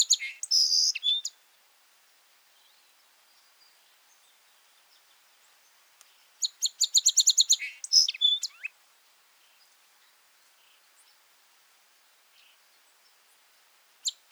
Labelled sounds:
Song Sparrow (Melospiza melodia)
- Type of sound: song